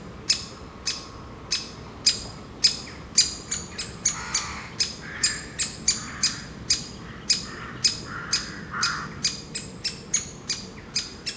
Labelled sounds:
Great Spotted Woodpecker (Dendrocopos major)